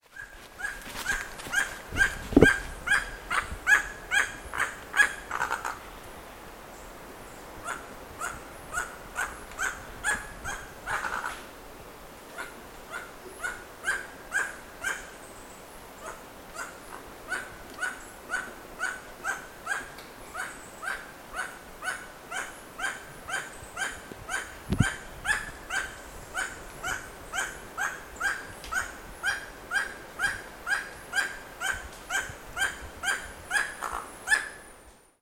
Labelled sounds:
Blue-throated Toucanet (Aulacorhynchus caeruleogularis)
- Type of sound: call
- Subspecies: caeruleogularis
- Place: Sevegre Lodge, San Gerardo de Dota, Costa Rica
- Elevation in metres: 2200
- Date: 2015-07-27 15:00
- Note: Las Quebradas trail. Seen very closely then made short flight to perch in taller tree, calling frequently in agitated manner